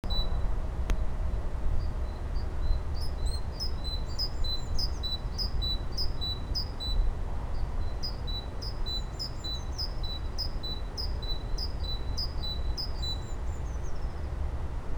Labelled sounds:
Great Tit (Parus major)
- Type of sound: song
- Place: Simferopol, Ukraine
- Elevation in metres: 260
- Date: 2019-03-04 09:00